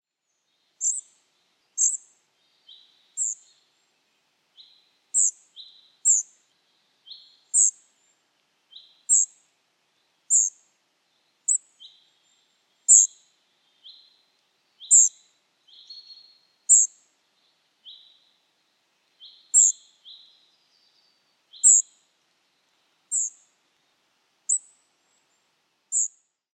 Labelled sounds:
Spotted Flycatcher (Muscicapa striata)
- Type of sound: call
- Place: Bådahällan, Umeå Municipality, Västerbotten County, Sweden
- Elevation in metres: 0
- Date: 2023-05-22 09:00